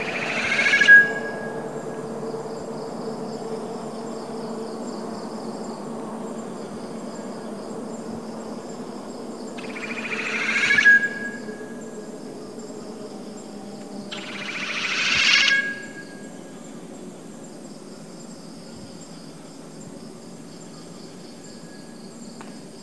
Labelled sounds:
Malayan Black Magpie (Platysmurus leucopterus)
- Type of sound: flight call, song
- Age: adult
- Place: Gunung Arong Forest Reserve, Mersing (near Endau), Johor, Malaysia
- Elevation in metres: 10
- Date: 2019-10-13 08:00
- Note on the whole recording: Two birds perched on an emergent tree at the forest edge, then fly off at the end